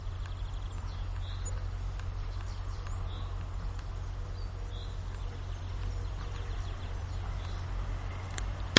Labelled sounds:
European Goldfinch (Carduelis carduelis)
- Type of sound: song
- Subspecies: carduelis
- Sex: male
- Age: adult
- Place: Gmina Kęty (near Kęty), Powiat oświęcimski, Małopolskie, Poland
- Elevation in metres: 280
- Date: 2021-05-04 12:00